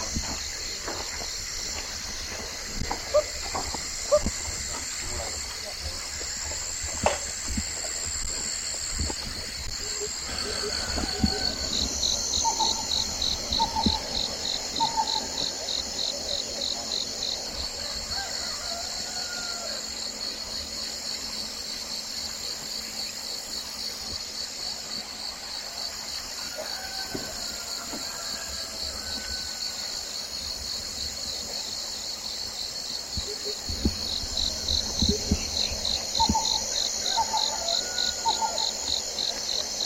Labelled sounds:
Lesser Coucal (Centropus bengalensis)
- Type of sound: call